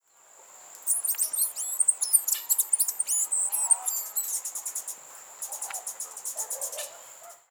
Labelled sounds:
Bee Hummingbird (Mellisuga helenae)
- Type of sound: call, song
- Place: Playa Larga, Cienaga de Zapata, Matanzas, Cuba
- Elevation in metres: 10
- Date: 2022-03-02 14:30